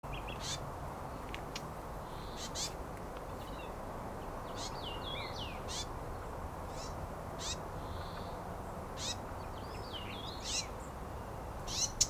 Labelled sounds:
Lesser Whitethroat (Curruca curruca)
- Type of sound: begging call, call
- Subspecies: curruca
- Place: Viktoriya, gorod Cheboksary, Chuvashia, Russian Federation
- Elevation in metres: 120
- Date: 2019-06-27 07:00